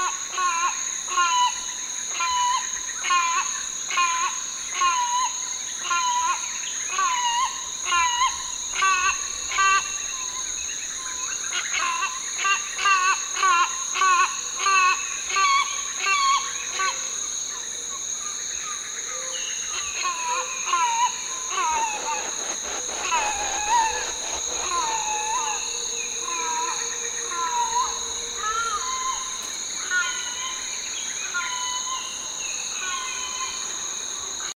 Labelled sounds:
Black-casqued Hornbill (Ceratogymna atrata)
- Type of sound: song